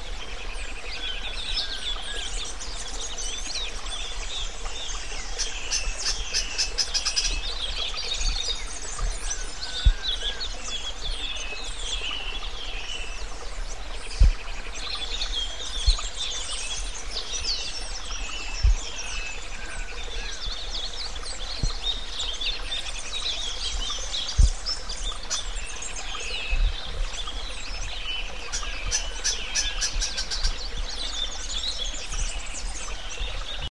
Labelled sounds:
Rufous-necked Foliage-gleaner (Syndactyla ruficollis)
- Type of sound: song